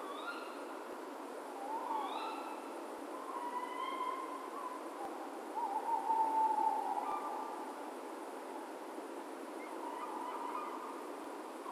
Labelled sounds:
Tawny Owl (Strix aluco)